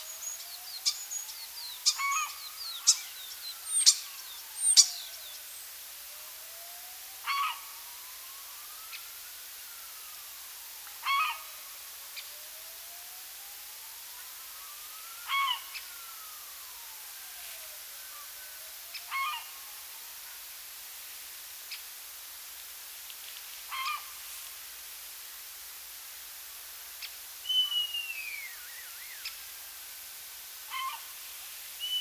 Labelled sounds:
Common Starling (Sturnus vulgaris)